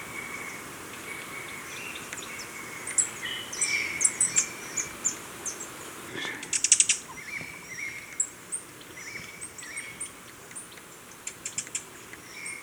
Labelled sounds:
Superciliaried Hemispingus (Thlypopsis superciliaris)